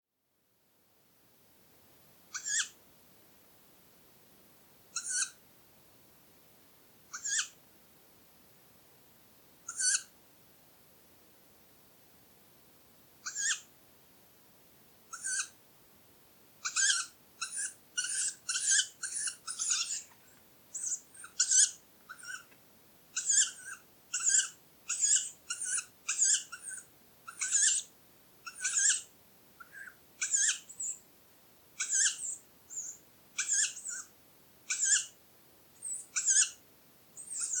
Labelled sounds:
Tawny Owl (Strix aluco)
- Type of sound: begging call
- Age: juvenile
- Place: Nordvik, Bergen, Vestland, Norway
- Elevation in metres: 20
- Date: 2021-07-01 01:00